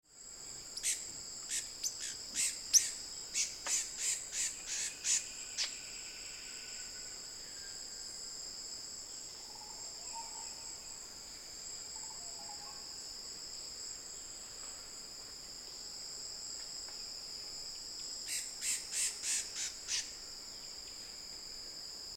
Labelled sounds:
McConnell's Flycatcher (Mionectes macconnelli)
- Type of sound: call
- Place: Reserve Naturelle des Nouragues, saut Parare, French Guiana
- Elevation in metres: 60
- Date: 2009-10-31